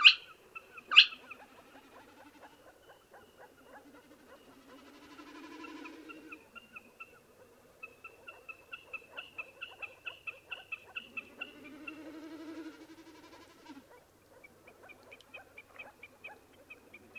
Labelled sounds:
Spotted Crake (Porzana porzana)
- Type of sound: song